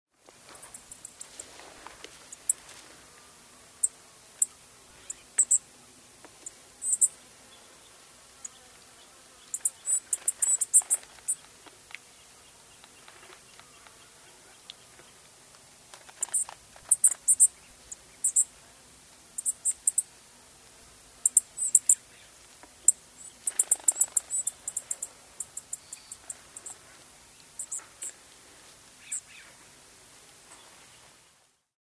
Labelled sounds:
Black-chinned Sparrow (Spizella atrogularis)
- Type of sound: begging call
- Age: juvenile
- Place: Kitchen Creek Rd, south section, Cleveland National Forest, San Diego County, California, United States
- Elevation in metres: 1300
- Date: 2021-06-26 07:09
- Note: juvenile type calls from three juveniles, I presume they are begging calls, full-size birds moving through the habitat with several other Black-chinned Sparrows present